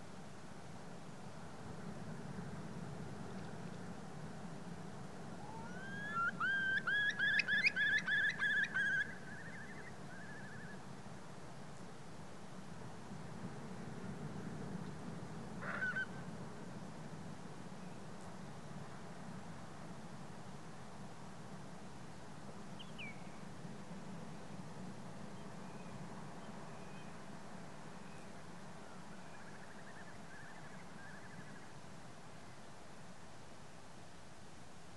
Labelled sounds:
Eurasian Curlew (Numenius arquata)